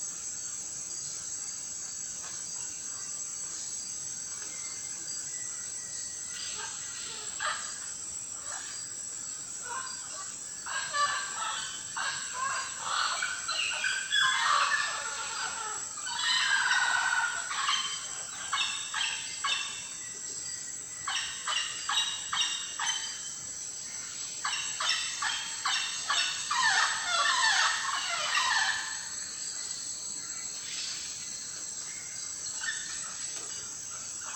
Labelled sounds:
Southern Mealy Amazon (Amazona farinosa)
- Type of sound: song